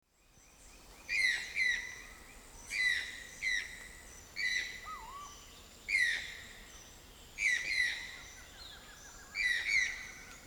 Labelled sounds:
Channel-billed Toucan (Ramphastos vitellinus)
- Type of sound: call
- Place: Kaw road near Roura - French Guiana, French Guiana
- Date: 2008-07-29 8:00
- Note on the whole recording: Group of 6-8 birds